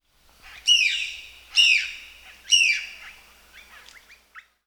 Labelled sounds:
Violaceous Jay (Cyanocorax violaceus)
- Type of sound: call
- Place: El Oconal, Oxapampa, Pasco, Peru
- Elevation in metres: 1500
- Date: 2018-03-05 08:30